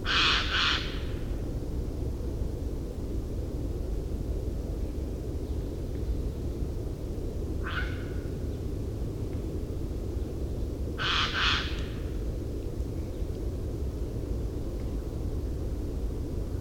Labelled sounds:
Eurasian Jay (Garrulus glandarius)